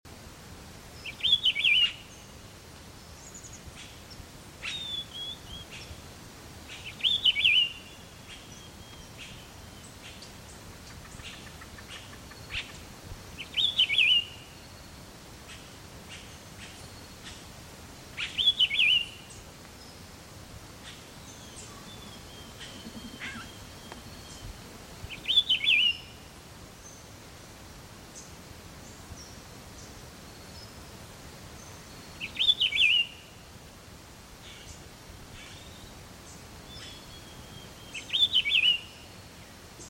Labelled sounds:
Rufous-browed Peppershrike (Cyclarhis gujanensis)
- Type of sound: song
- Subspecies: parva
- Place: Santa Cruzita, Guatopo NP, Miranda, Venezuela
- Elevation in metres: 400
- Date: 1984-04-20